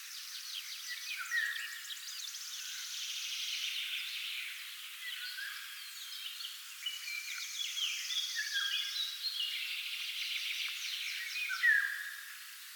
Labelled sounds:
Eurasian Golden Oriole (Oriolus oriolus)
- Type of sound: song
- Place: Gmina Goniądz (near Płochowo), moniecki, podlaskie, Poland
- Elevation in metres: 110
- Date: 2019-06-03 07:00